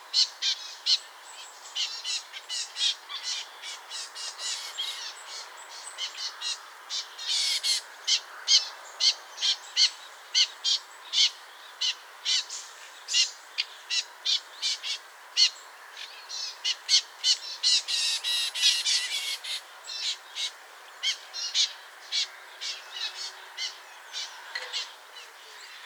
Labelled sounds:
Eurasian Reed Warbler (Acrocephalus scirpaceus)